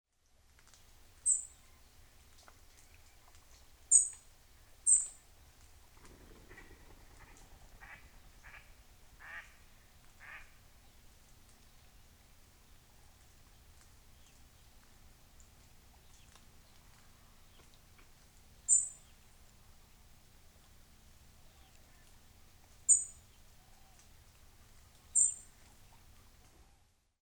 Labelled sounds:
European Robin (Erithacus rubecula)
- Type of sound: nocturnal flight call
- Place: Akcja Siemianowka Bird Ringing Station (near Siemianowka), Podlaskie Voivodeship, Poland
- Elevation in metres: 150
- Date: 2021-09-01 04:30